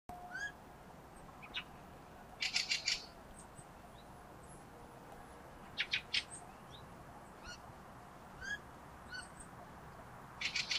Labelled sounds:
Fieldfare (Turdus pilaris)
- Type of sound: call
- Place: Dahme-Spreewald (near Heidesee), Brandenburg, Germany
- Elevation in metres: 40
- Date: 2015-02-03 13:40